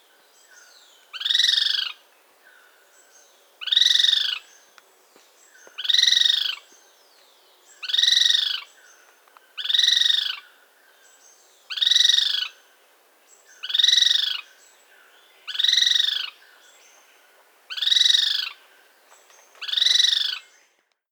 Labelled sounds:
Perija Tapaculo (Scytalopus perijanus)
- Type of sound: song